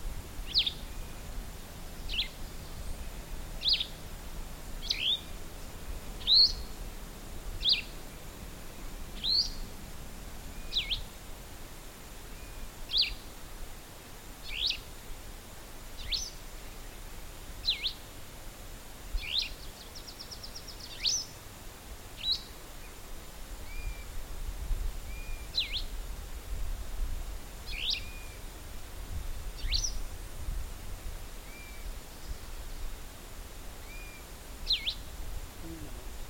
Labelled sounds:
Plumbeous Vireo (Vireo plumbeus)
- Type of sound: song